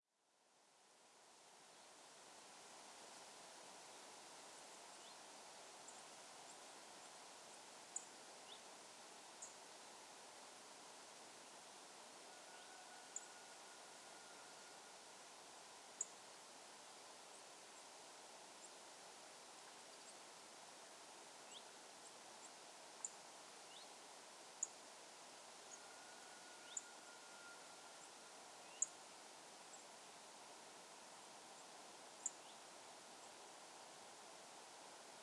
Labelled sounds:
Rustic Bunting (Emberiza rustica)
- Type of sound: call, flight call
- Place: Hällögern; Västerbotten, Sweden
- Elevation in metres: 0
- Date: 2022-09-04 05:30